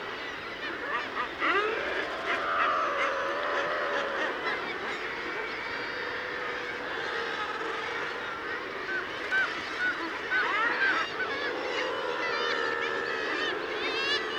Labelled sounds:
Common Murre (Uria aalge)
- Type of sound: call, song
- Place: Bempton Cliffs, Flamborough Head, Northumberland, United Kingdom
- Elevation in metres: 40
- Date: 2013-07-08 15:24
- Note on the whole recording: Breeding koloni